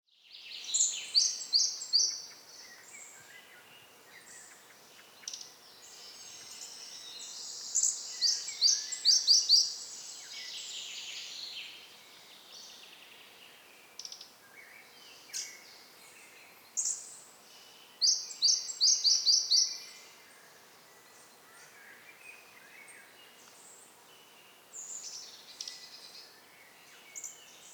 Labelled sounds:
Red-breasted Flycatcher (Ficedula parva)
- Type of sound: song
- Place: Naharkhoran trail, Gorgan, Golestan Province, Iran
- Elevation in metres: 950
- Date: 2022-04-26 09:00